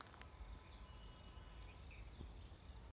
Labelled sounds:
Hume's Leaf Warbler (Phylloscopus humei)
- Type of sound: song
- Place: Udaipur, Udaipur, Rajasthan, India
- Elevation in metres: 550
- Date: 2018-02-12 17:00
- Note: Among three birds seen two were heard calling